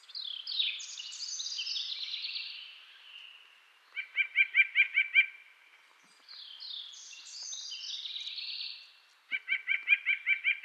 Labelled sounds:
White-breasted Nuthatch (Sitta carolinensis)
- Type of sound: song